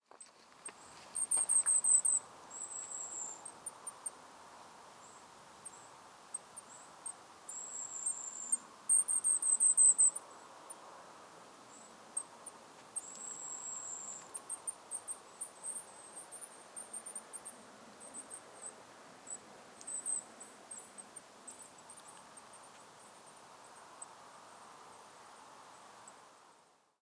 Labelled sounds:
Goldcrest (Regulus regulus)
- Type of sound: call, flight call
- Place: Marseille, Bouches-du-Rhône, Provence-Alpes-Côte d'Azur, France
- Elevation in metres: 500
- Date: 2015-12-06 13:15
- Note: High-pass filter (2000Hz, -6dB)